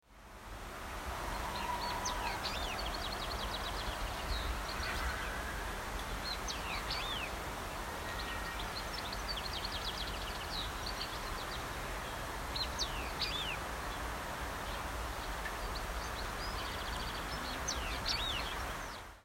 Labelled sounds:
Wallcreeper (Tichodroma muraria)
- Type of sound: song
- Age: adult
- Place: Gemeinde Sulz (near Sulz), Feldkirch, Vorarlberg, Austria
- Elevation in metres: 480
- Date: 2023-03-15 10:00
- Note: vgl. z.B. XC698258 and XC573620 on a steeple (Kirchturm)